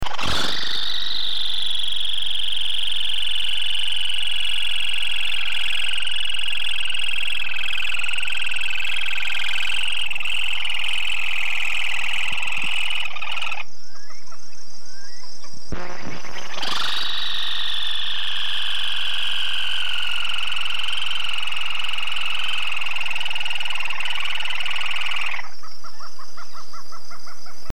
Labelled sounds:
Rufous-sided Crake (Laterallus melanophaius)
- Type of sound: song
- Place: Reserva Ecológica de Guapiaçu, RJ, Brazil
- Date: 2007-06-04 11:15